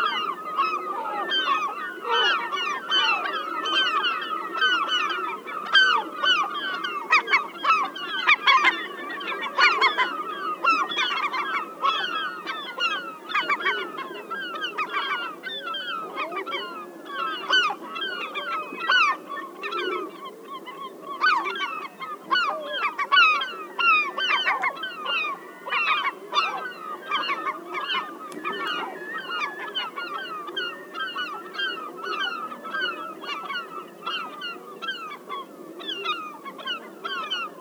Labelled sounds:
American Herring Gull (Larus smithsonianus)